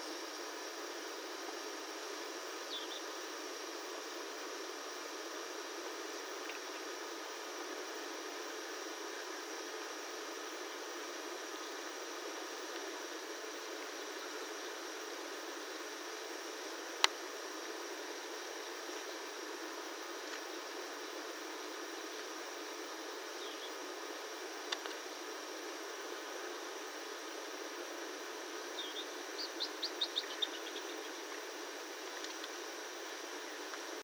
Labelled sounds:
Grey-crowned Yellowthroat (Geothlypis poliocephala)